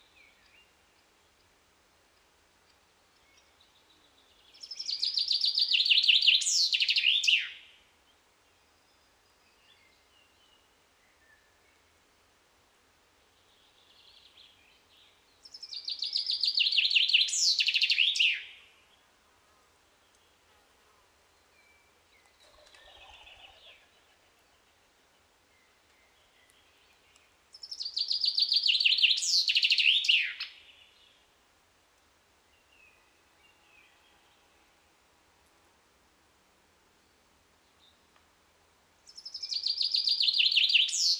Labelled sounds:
Common Chaffinch (Fringilla coelebs)
- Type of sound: song